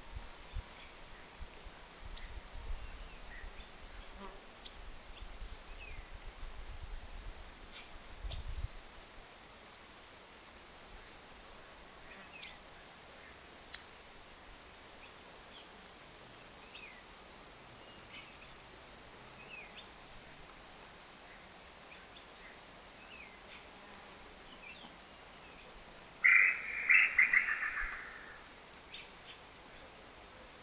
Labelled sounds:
Tataupa Tinamou (Crypturellus tataupa)
- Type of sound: song